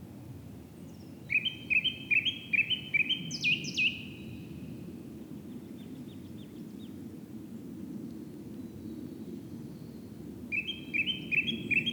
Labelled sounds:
Song Thrush (Turdus philomelos)
- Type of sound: song